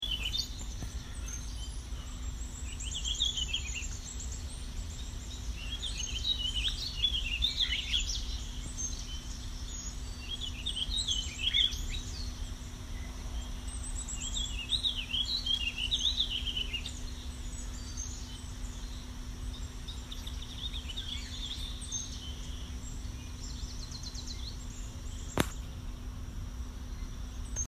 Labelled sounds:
Warbling Vireo (Vireo gilvus)
- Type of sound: song
- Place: John Heinz NWR, Philadelphia County, Pennsylvania, United States
- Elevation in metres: 10
- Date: 2017-07-03 11:30